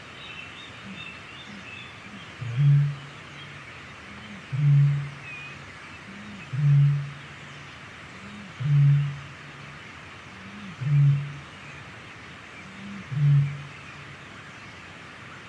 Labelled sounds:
Eurasian Bittern (Botaurus stellaris)
- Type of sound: song
- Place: Gmina Lubasz (near Krucz), Czarnków-Trzcianka County, Greater Poland Voivodeship, Poland
- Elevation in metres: 60
- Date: 2022-04-03 18:50
- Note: dense reeds on fishpond (noise in the background comes from thousands of Starlings)